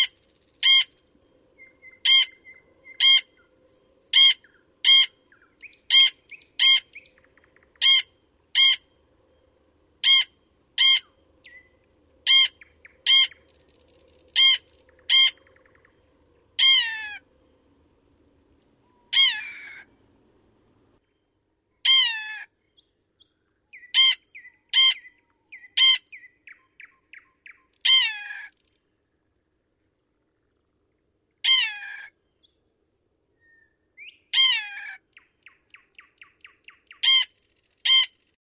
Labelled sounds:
Corn Crake (Crex crex)